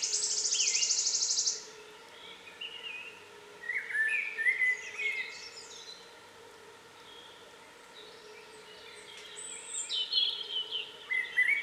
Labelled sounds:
Wood Warbler (Phylloscopus sibilatrix)
- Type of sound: song